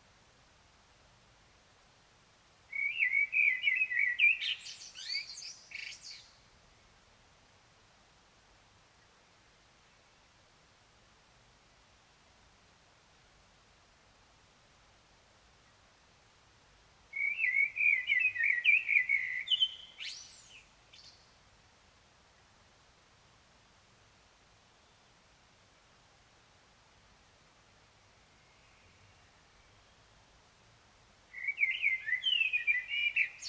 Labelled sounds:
Common Blackbird (Turdus merula)
- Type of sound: song